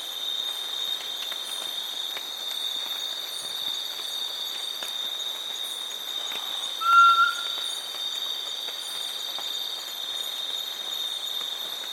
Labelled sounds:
Sulawesi Scops Owl (Otus manadensis)
- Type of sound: call